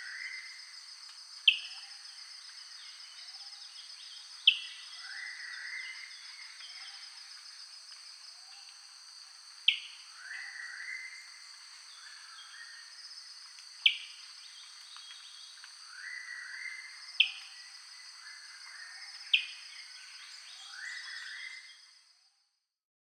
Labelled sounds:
Cryptic Honeyeater (Microptilotis imitatrix)
- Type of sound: call